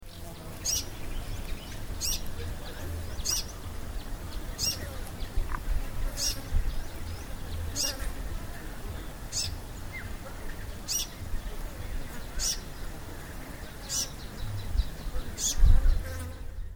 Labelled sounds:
Amethyst Sunbird (Chalcomitra amethystina)
- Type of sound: begging call
- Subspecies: kirkii
- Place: Chaminuka Lodge, Central Province, Zambia
- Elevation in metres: 1100
- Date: 2012-11-17 11:15
- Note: Begging call from fledgling